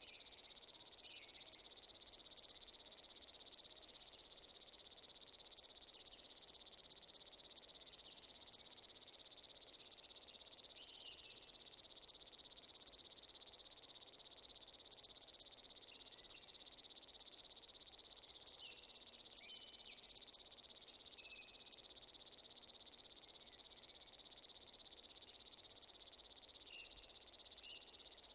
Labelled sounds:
River Warbler (Locustella fluviatilis)
- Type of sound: song